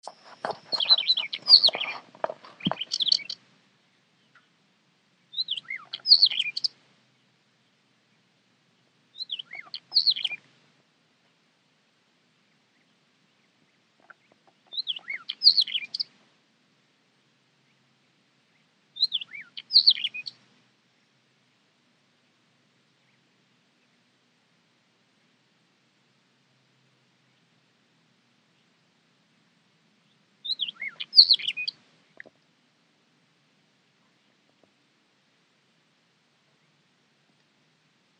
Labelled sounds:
Finsch's Wheatear (Oenanthe finschii)
- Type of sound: song
- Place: Eastern Province, Saudi Arabia
- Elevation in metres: 460
- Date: 2014-12-12 10:00